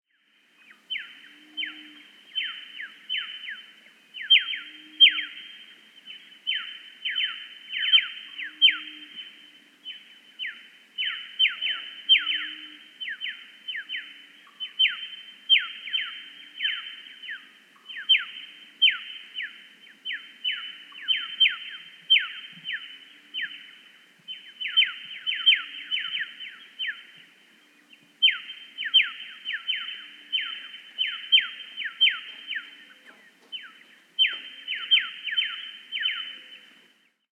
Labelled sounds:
Eastern Yellow Robin (Eopsaltria australis)
- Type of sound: dawn song, song
- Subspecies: australis
- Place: The Pilliga, New South Wales, Australia
- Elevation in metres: 320
- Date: 2020-06-27 06:00